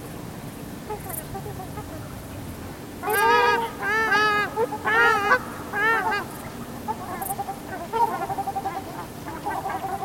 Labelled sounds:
Ruddy Shelduck (Tadorna ferruginea)